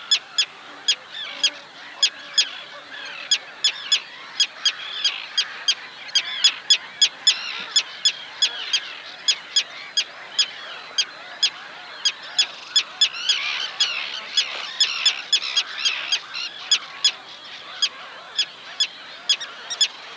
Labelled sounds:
Common Tern (Sterna hirundo)